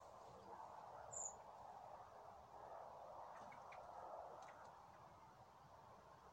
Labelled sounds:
Common Blackbird (Turdus merula)
- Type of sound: alarm call, flight call
- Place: Kupina, Općina Oprisavci, Brodsko-posavska županija, Croatia
- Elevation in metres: 80
- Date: 2020-12-08 12:30